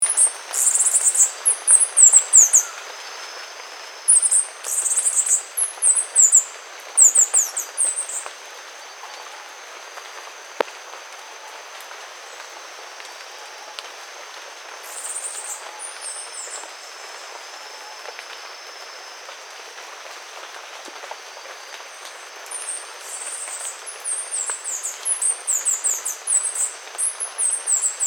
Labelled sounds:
Band-tailed Barbthroat (Threnetes ruckeri)
- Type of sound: song
- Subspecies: ruckeri
- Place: Rio Silanche, Pedro Vicente Maldonado, Pichincha, Ecuador
- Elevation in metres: 400
- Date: 2008-01-14 07:00
- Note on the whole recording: song from a lekking male